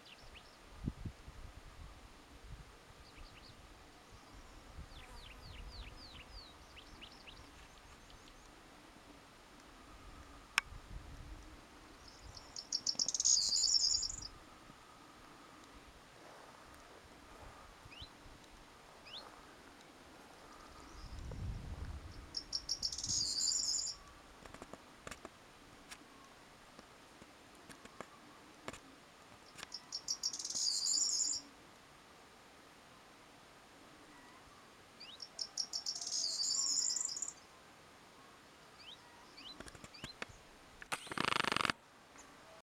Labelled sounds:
Corn Bunting (Emberiza calandra)
- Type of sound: song